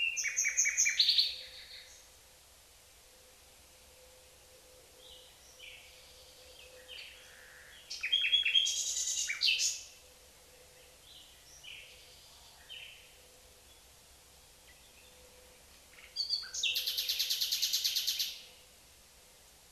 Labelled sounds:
Common Nightingale (Luscinia megarhynchos)
- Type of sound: song